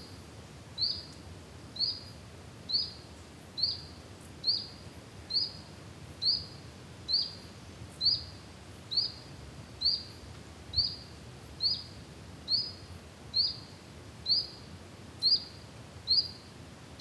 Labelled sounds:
Common Chiffchaff (Phylloscopus collybita)